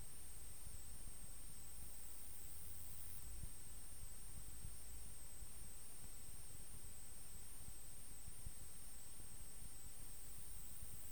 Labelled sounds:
Whitish Meadow Katydid (Conocephalus albescens)
- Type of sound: calling song
- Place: New South Wales, Sydney, Australia
- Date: 1983-01-17